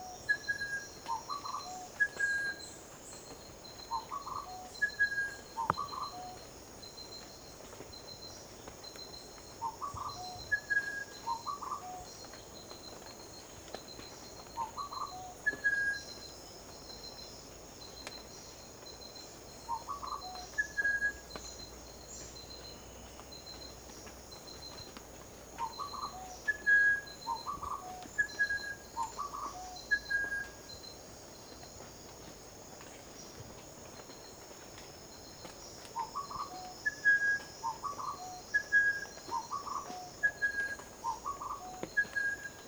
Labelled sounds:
Song Wren (Cyphorhinus phaeocephalus)
- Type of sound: song